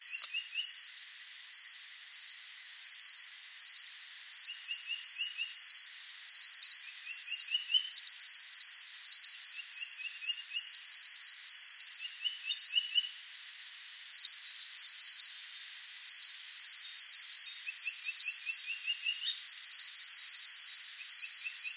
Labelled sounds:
Common Tody-Flycatcher (Todirostrum cinereum)
- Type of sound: call
- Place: Roura, Beauséjour, French Guiana
- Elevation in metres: 110
- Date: 2018-12-18 07:30